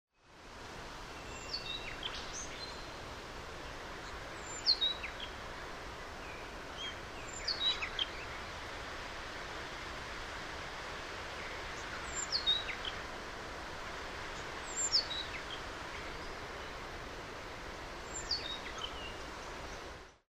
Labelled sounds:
Brown Thornbill (Acanthiza pusilla)
- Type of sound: song
- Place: Dandenong Ranges National Park, Victoria, Australia
- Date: 2023-10-11 10:00